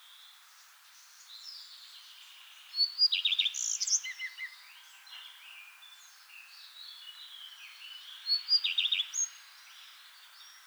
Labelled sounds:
Common Redstart (Phoenicurus phoenicurus)
- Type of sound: song